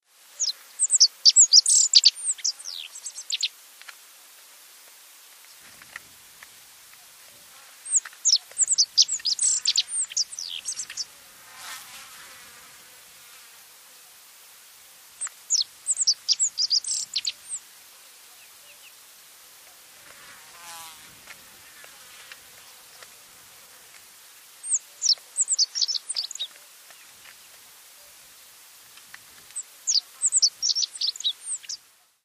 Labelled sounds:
Godlewski's Bunting (Emberiza godlewskii)
- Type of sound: song
- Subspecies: khamensis
- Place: Kanda Shan Pass, Qinghai, China
- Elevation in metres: 4300
- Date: 2013-06-21 09:30